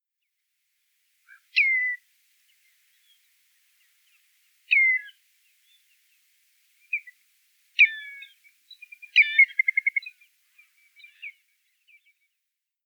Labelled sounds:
Common Redshank (Tringa totanus)
- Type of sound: call
- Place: La Guérinière, Vendée, Pays de la Loire, France
- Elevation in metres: 0
- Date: 2016-08-01 20:58